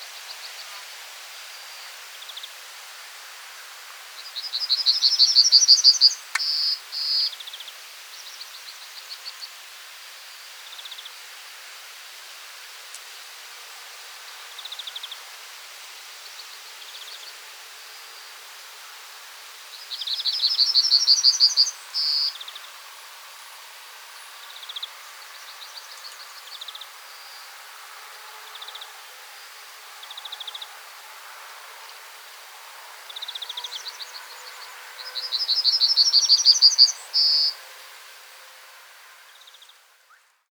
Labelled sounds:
Yellowhammer (Emberiza citrinella)
- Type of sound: song